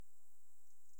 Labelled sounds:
Dark Bush-cricket (Pholidoptera griseoaptera)
- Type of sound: calling song
- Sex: male
- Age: adult
- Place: Vaals, Vijlen, Groenenweg, Netherlands
- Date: 2017-09-17 06:30